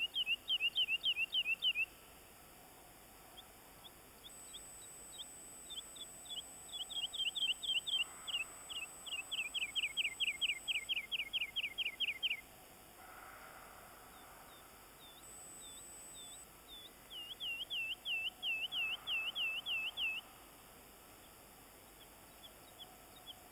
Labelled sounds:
Woodlark (Lullula arborea)
- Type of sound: song